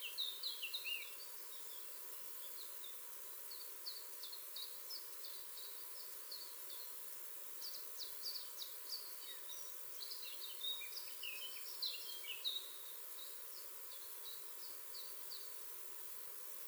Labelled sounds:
Eurasian Blackcap (Sylvia atricapilla)
- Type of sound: song